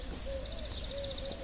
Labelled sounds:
Palestine Sunbird (Cinnyris osea)
- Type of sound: song
- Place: Hula Valley Nature Preserve, HaZafon, Israel
- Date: 2011-04-19 7:00